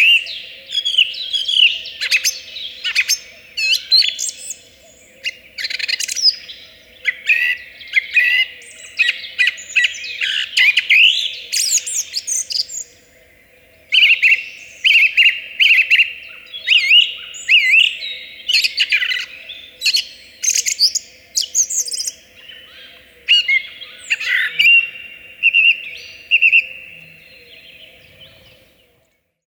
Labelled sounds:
Song Thrush (Turdus philomelos)
- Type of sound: song